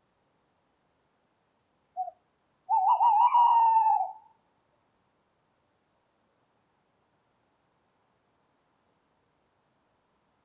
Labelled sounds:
Tawny Owl (Strix aluco)